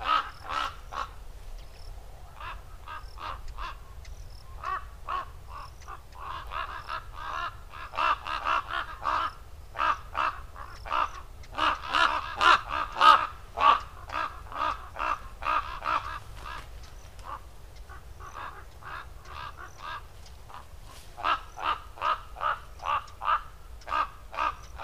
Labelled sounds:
Northern Raven (Corvus corax)